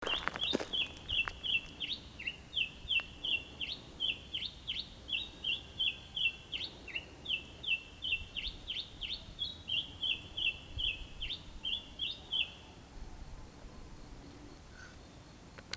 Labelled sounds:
Mountain Thrush (Turdus plebejus)
- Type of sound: song
- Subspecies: rafaelensis
- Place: Montaña de Izopo, Francisco Morazán, Honduras
- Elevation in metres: 1600
- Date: 2016-05-03 14:00